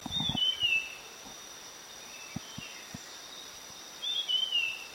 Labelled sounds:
White-breasted Wood Wren (Henicorhina leucosticta)
- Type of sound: song
- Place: Macizo de Peñas Blancas, Nicaragua
- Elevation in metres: 1000
- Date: 2016-06-05 06:00